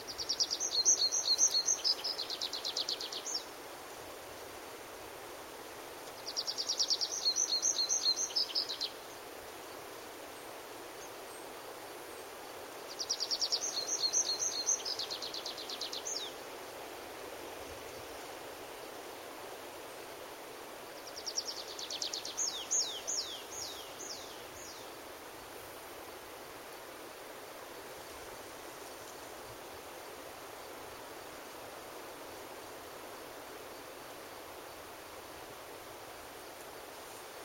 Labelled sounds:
Tree Pipit (Anthus trivialis)
- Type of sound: song